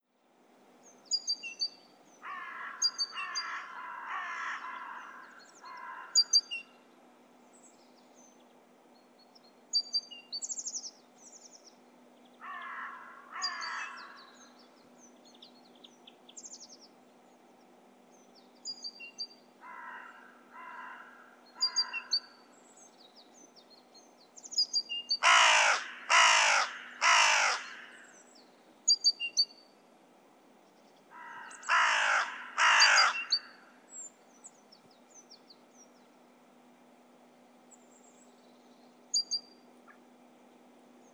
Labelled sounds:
Hooded Crow (Corvus cornix)
- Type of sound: call
- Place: Baggböle, Umeå, Västerbottens län, Sweden
- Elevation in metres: 10
- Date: 2017-03-12 09:00